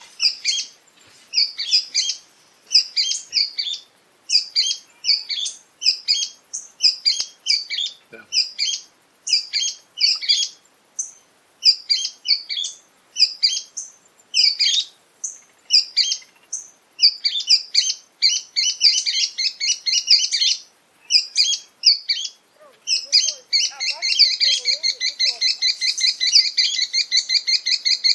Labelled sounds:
Sooty-fronted Spinetail (Synallaxis frontalis)
- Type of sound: song
- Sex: female, male
- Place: Jataí, State of Goiás, Brazil
- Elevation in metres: 600
- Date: 2019-01-22 18:23